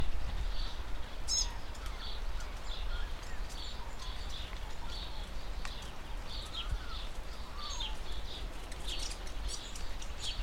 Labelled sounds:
New Zealand Fantail (Rhipidura fuliginosa)
- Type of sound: call, song
- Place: Taupo, Taupo District, Waikato, New Zealand
- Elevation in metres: 360
- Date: 2018-01-18 07:00
- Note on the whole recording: 6 ex